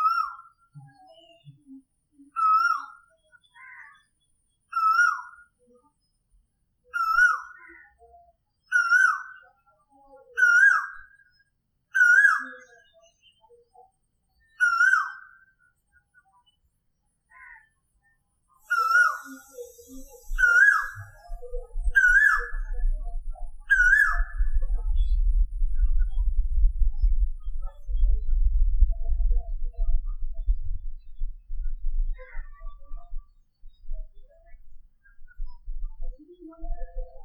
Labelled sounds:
Asian Koel (Eudynamys scolopaceus)
- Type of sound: call